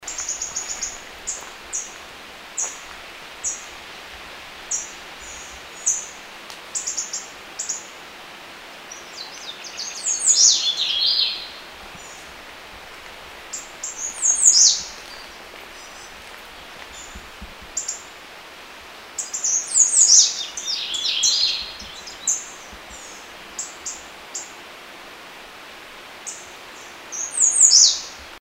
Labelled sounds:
American Redstart (Setophaga ruticilla)
- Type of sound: call, song
- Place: North Boundry Trail, Oak Ridge, Tennessee, United States
- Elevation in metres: 240
- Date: 2013-05-24 10:30